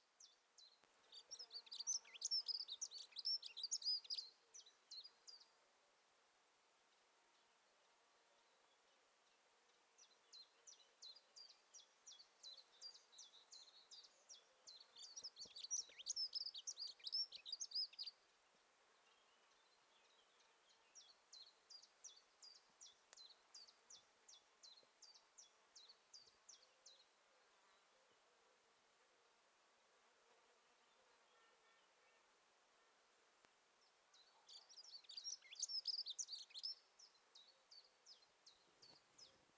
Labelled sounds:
Dunnock (Prunella modularis)
- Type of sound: song